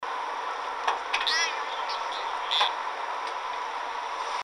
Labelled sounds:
Buller's Albatross (Thalassarche bulleri)
- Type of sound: calling in water
- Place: Chatham Islands: at sea, New Zealand
- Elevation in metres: 0
- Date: 2000-12-07 10:00
- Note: sound taken off a video. From boat